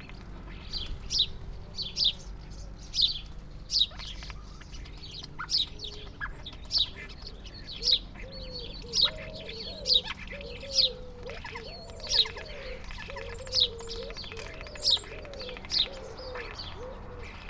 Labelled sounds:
Common Starling (Sturnus vulgaris)